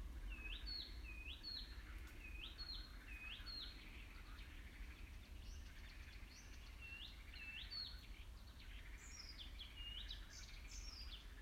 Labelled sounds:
Blyth's Reed Warbler (Acrocephalus dumetorum)
- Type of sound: song